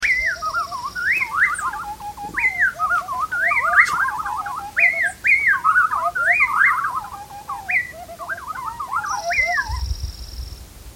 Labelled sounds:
Plain-tailed Wren (Pheugopedius euophrys)
- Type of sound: duet, song
- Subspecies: schulenbergi
- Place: Rio Chido Trail, San Lorenzo, Peru
- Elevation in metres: 3000
- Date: 2017-07-31 10:16